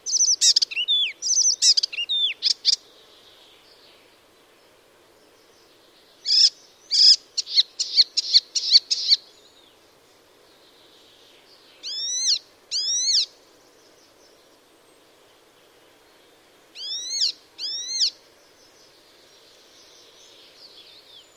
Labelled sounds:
Icterine Warbler (Hippolais icterina)
- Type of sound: song